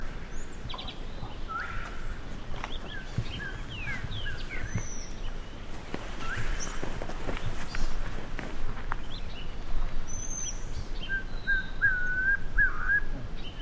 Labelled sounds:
Watkins's Antpitta (Grallaria watkinsi)
- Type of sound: song
- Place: Via Achima/Los Corrales, near Reserva Jorupe (upper part), Macara, Loja, Ecuador
- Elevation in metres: 1000
- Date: 2020-02-07 17:47